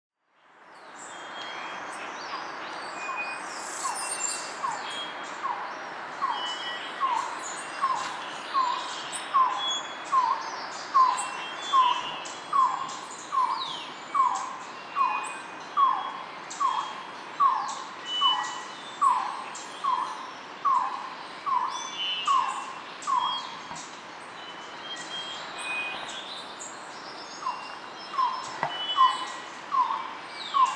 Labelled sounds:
Resplendent Quetzal (Pharomachrus mocinno)
- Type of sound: song
- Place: Sendero los Quetzales (Cerro Punta side), Panama
- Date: 2015-03-02 7:00